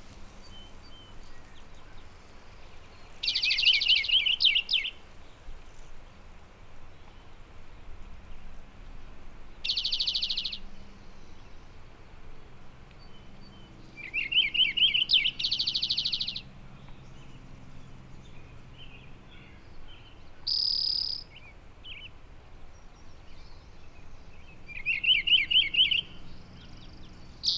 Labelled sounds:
Spotted Towhee (Pipilo maculatus)
- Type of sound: song